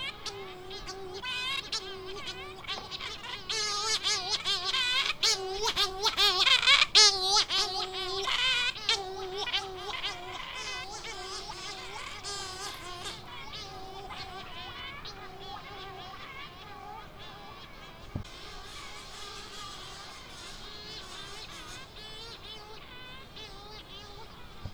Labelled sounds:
Cory's Shearwater (Calonectris borealis)